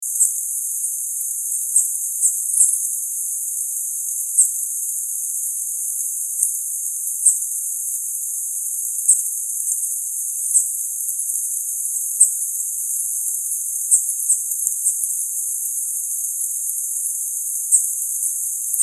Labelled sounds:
Purple Honeycreeper (Cyanerpes caeruleus)
- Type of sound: call
- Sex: female
- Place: Finca El Danubio, Morelia (Caquetá), Colombia
- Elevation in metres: 400
- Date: 2020-05-09 06:30